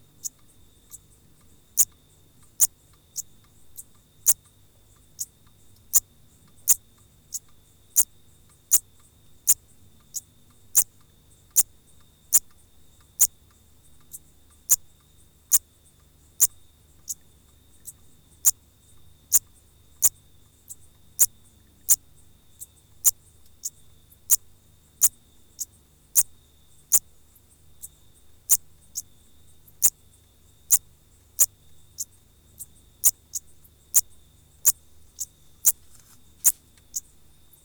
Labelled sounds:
Epirus Marbled Bush-cricket (Eupholidoptera epirotica)
- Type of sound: calling song